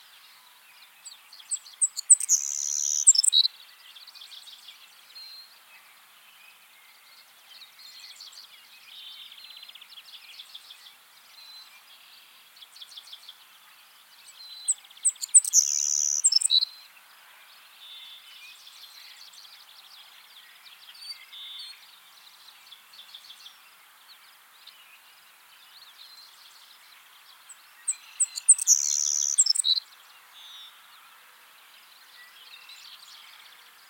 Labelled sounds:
Savannah Sparrow (Passerculus sandwichensis)
- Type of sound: song